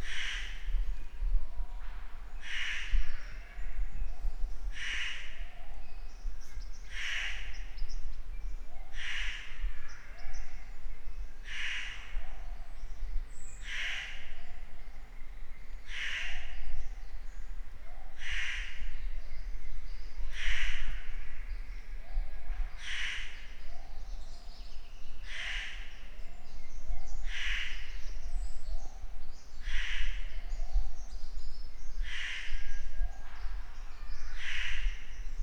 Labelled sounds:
Satin Bowerbird (Ptilonorhynchus violaceus)
- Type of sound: call